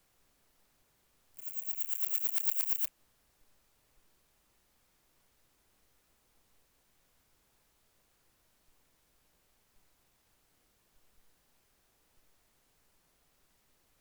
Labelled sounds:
Chelmos Greek Bush-cricket (Parnassiana chelmos)
- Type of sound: calling song